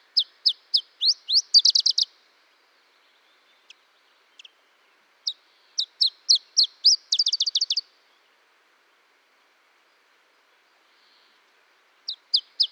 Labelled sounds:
Iberian Chiffchaff (Phylloscopus ibericus)
- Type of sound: song